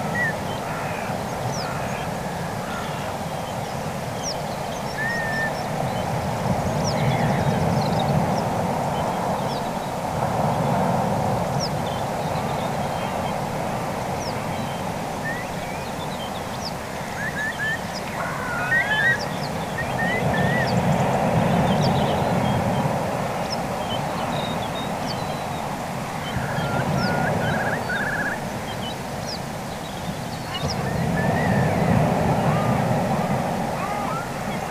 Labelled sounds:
Western Yellow Wagtail (Motacilla flava)
- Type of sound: flight call